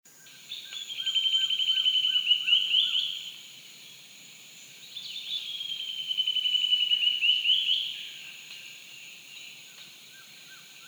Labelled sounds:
Black-tailed Leaftosser (Sclerurus caudacutus)
- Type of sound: song
- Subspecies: caudacutus
- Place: route Paul Isnard, Saint-Laurent-du-Maroni, French Guiana
- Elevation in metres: 50
- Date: 2014-10-31 7:30